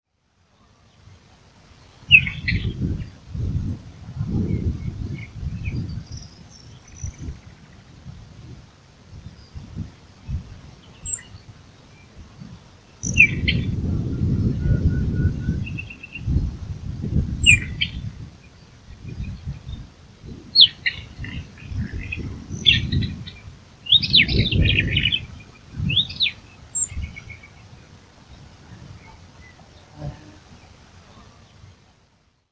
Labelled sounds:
Isabelline Wheatear (Oenanthe isabellina)
- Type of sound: song
- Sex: male
- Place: Prechnika, Strelcha, Pazardzhik Province, Bulgaria
- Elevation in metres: 600
- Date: 2016-05-30 16:21